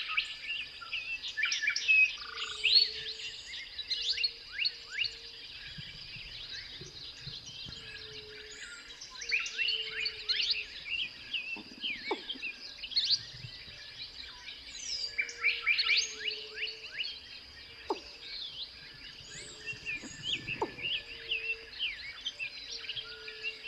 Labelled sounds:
Lesser Roadrunner (Geococcyx velox)
- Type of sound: call